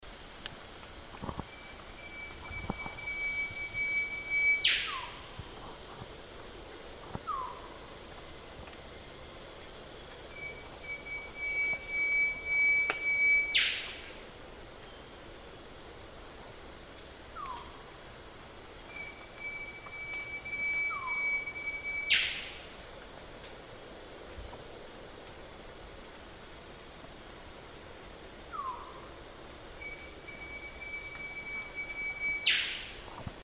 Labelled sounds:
Blue Jewel-babbler (Ptilorrhoa caerulescens)
- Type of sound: call, song
- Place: near Kiunga on Boys Town Road, Papua New Guinea
- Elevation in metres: 170
- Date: 2009-07-14 10:00